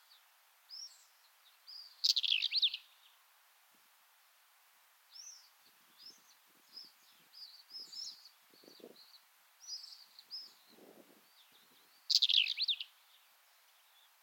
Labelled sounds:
Western Black-eared Wheatear (Oenanthe hispanica)
- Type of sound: song
- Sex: male
- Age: adult
- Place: Parque Natural do Sudoeste Alentejano e Costa Vicentina (near Odemira), Vila do Bispo, Faro, Portugal
- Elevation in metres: 70
- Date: 2021-05-28 09:00